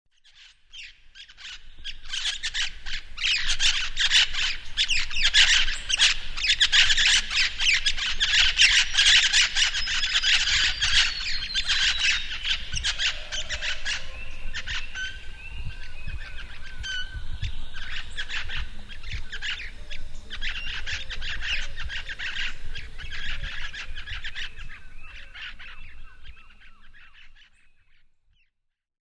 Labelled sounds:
Scaly-headed Parrot (Pionus maximiliani)
- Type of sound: call, flight call
- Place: APA Capivari Monos, São Paulo, SP, Brazil
- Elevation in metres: 760
- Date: 2010-09-20 07:30